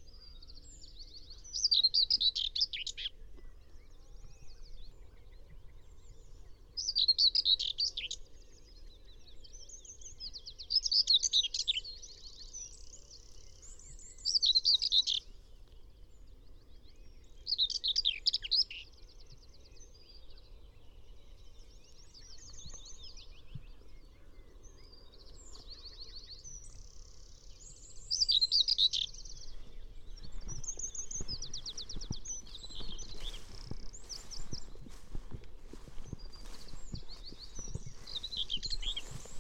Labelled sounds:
Common Whitethroat (Curruca communis)